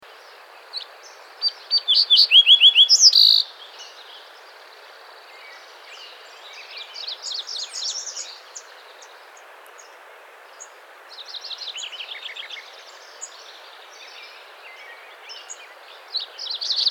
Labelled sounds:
Slate-colored Fox Sparrow (Passerella schistacea)
- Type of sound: song
- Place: Routt County, Colorado, United States
- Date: 2007-06-20 09:30